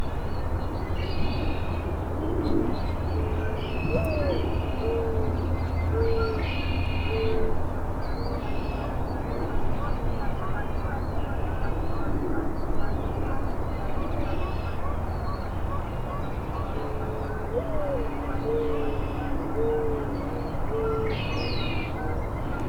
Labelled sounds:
Mourning Dove (Zenaida macroura)
- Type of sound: song
- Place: Walden Ponds, Boulder County, Colorado, United States
- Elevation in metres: 1600
- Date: 2013-04-05 08:32
- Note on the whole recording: Perched 10m up in cottonwood, facing away. Habitat is well vegetated water treatment wetlands area